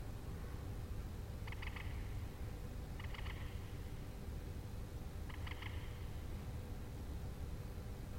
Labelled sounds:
Common Moorhen (Gallinula chloropus)
- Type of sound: nocturnal flight call
- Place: Irun, Gipuzkoa, Euskadi, Spain
- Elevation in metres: 10
- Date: 2021-05-08 01:51
- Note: Any idea?